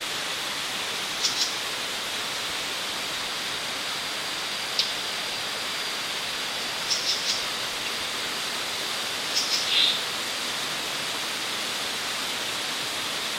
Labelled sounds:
Grey-cheeked Tit-Babbler (Mixornis flavicollis)
- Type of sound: call
- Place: Carita, Kabupaten Pandeglang, Banten, Indonesia
- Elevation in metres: 10
- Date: 2015-05-16 11:30
- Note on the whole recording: Small group of birds calling while foraging in bambu. Stream nearby